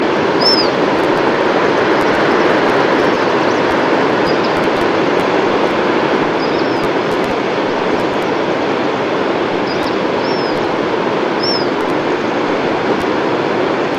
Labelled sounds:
Blyth's Rosefinch (Carpodacus grandis)
- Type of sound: call
- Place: Sughd Province, Tajikistan
- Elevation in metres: 2700
- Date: 2005-06-05 08:00